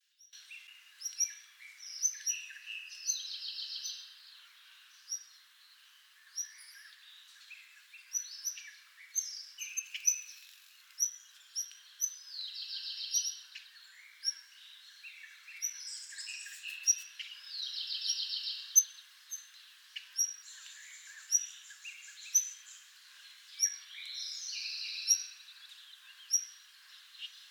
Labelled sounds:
Blue-throated Mountaingem (Lampornis clemenciae)
- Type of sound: song
- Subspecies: clemenciae
- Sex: male
- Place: Lomas de Bezares Miguel Hidalgo Mexico city, Mexico
- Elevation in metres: 2500
- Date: 2023-06-11 06:43